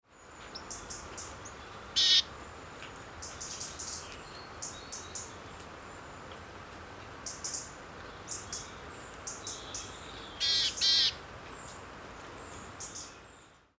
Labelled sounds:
Willow Tit (Poecile montanus)
- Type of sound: call
- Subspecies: kleinschmidti
- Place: Carlecotes Ponds, South Yorkshire, England, United Kingdom
- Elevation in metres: 340
- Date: 2020-11-08 12:00